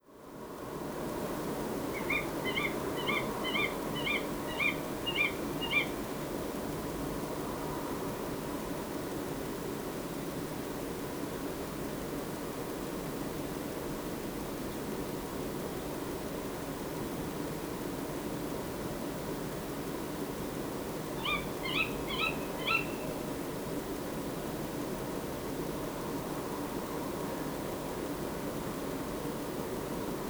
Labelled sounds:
Tawny Owl (Strix aluco)
- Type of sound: call
- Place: Dirigentvägen, Sweden
- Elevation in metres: 30
- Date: 2023-05-27 01:09